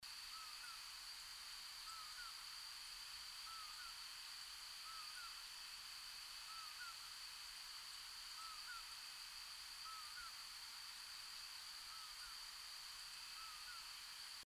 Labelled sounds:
Common Poorwill (Phalaenoptilus nuttallii)
- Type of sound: song
- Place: Bonita Canyon, Chiricahua NM, Arizona, United States
- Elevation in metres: 1600
- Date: 2016-08-16 19:30